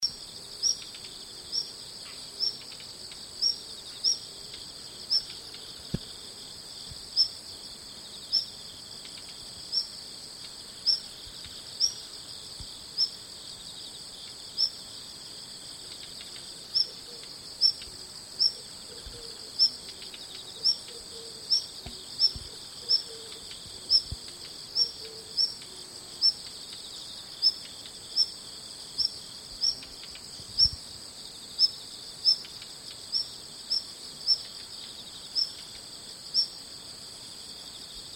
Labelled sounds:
Daurian Redstart (Phoenicurus auroreus)
- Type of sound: call
- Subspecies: auroreus
- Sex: female
- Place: Yesan-gun, Chungcheongnam-do, South Korea
- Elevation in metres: 220
- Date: 2014-09-09 08:00
- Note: Same bird as XC194872